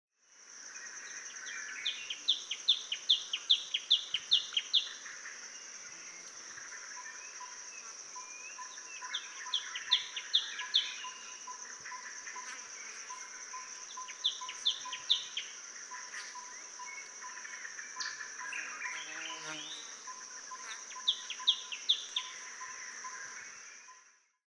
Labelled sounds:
Bamboo Warbler (Locustella alfredi)